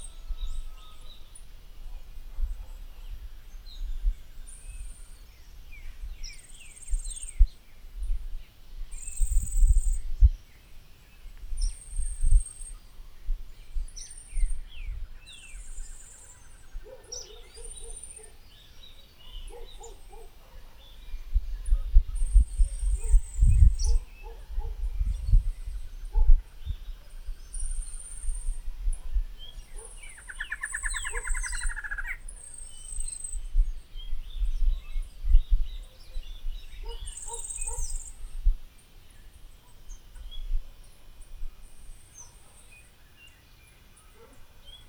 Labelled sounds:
Barred Antshrike (Thamnophilus doliatus)
- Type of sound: song